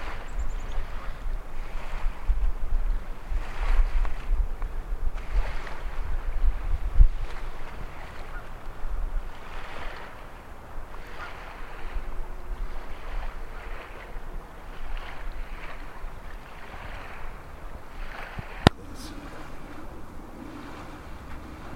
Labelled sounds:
Canada Goose (Branta canadensis)